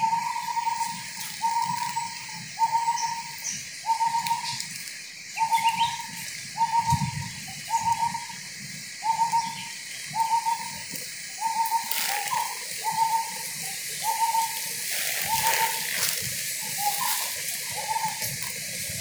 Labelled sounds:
Lineated Barbet (Psilopogon lineatus)
- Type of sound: song
- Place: Chhotkei, Satkosia, Angul, Northern Division, Odisha, India
- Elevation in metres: 200
- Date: 2023-03-21 11:14
- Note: Two different song present in this segment